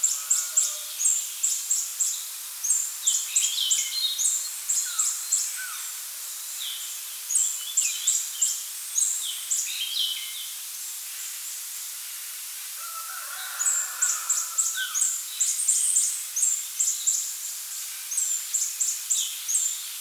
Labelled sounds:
Azure-crowned Hummingbird (Saucerottia cyanocephala)
- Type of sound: song